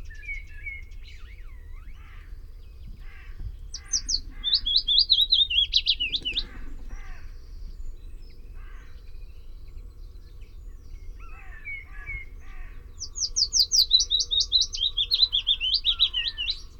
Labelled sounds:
Willow Warbler (Phylloscopus trochilus)
- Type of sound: song